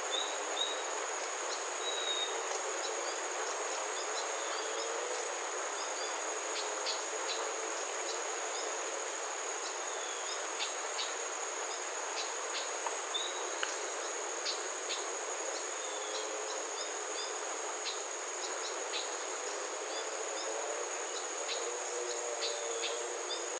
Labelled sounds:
Yellow-collared Chlorophonia (Chlorophonia flavirostris)
- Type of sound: call